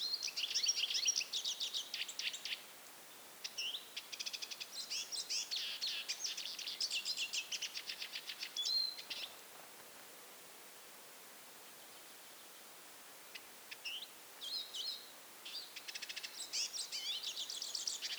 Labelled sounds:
Eurasian Siskin (Spinus spinus)